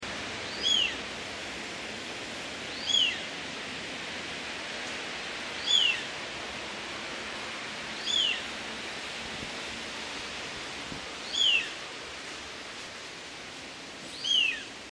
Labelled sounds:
Crane Hawk (Geranospiza caerulescens)
- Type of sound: song
- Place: Juiz de Fora, Minas Gerais, Brazil
- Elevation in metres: 700
- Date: 2013-12-26 07:30